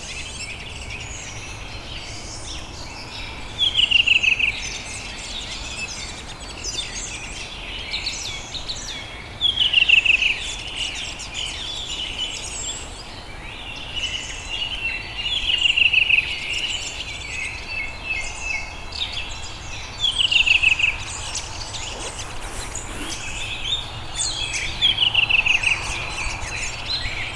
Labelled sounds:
Redwing (Turdus iliacus)
- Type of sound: song